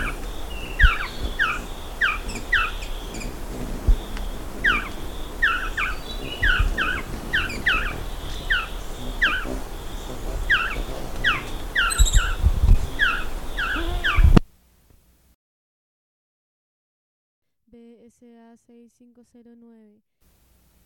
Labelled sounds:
White-booted Racket-tail (Ocreatus underwoodii)